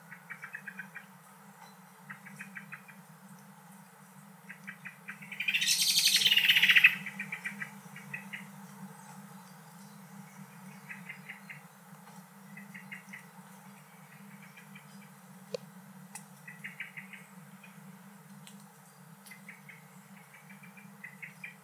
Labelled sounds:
Common Blackbird (Turdus merula)
- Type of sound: call